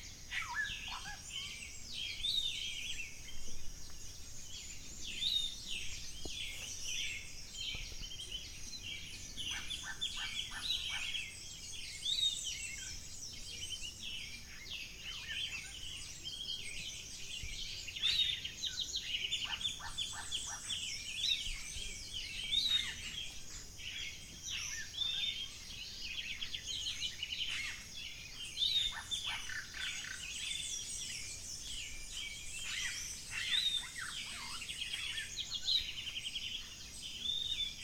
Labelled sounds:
Yellow-rumped Cacique (Cacicus cela)